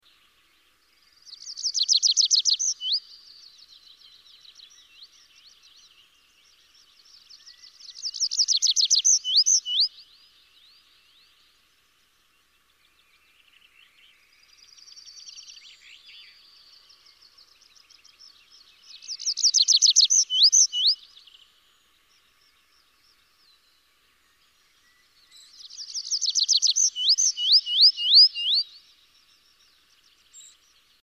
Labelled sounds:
Tree Pipit (Anthus trivialis)
- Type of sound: song
- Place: Dyängsmossen, Tibro, Västergötland, Sweden
- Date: 2006-05-21